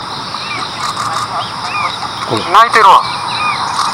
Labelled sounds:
Nordmann's Greenshank (Tringa guttifer)
- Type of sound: call
- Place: Fujimae Tidal Flat, Tobishima-mura, Ama-gun, Aichi Prefecture, Japan
- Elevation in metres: 0
- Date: 2016-09-25 16:30